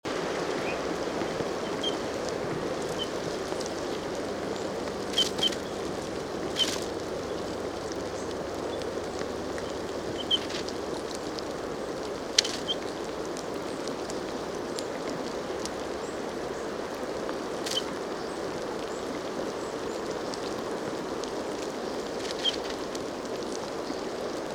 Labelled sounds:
Eurasian Bullfinch (Pyrrhula pyrrhula)
- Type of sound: call
- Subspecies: pileata
- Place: Anagach, Baile nan Granndach, Na Gàidhealtachd, Scotland, United Kingdom
- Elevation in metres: 200
- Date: 2021-11-29 09:30